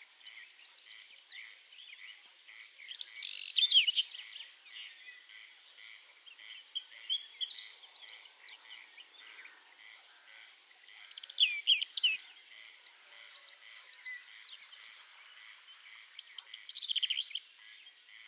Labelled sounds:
Whinchat (Saxicola rubetra)
- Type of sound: song